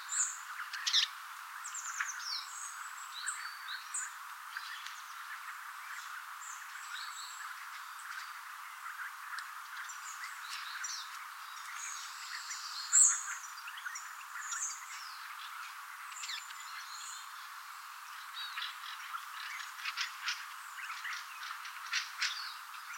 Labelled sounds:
Fieldfare (Turdus pilaris)